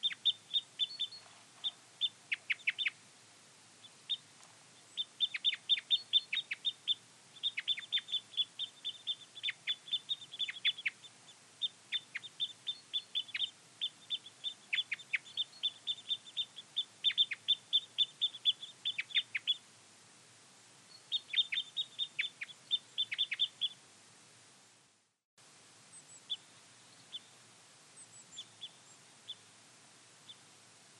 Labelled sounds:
Parrot Crossbill (Loxia pytyopsittacus)